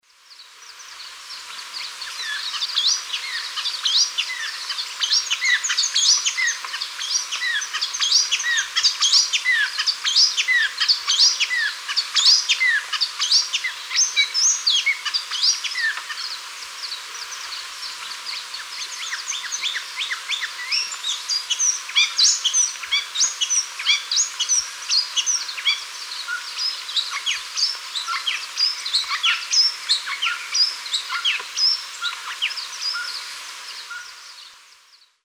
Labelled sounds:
Black-chested Mountain Tanager (Cnemathraupis eximia)
- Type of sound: song
- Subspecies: chloronota
- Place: Pichincha: Yanacocha, Volcán Pichincha, Ecuador
- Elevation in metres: 3500